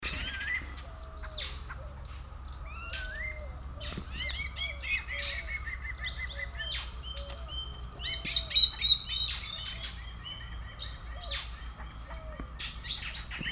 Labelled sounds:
Common Black Hawk (Buteogallus anthracinus)
- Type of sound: song
- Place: Pueblo Nuevo, Francisco Morazán, Honduras
- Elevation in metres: 750
- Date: 2015-12-27 15:00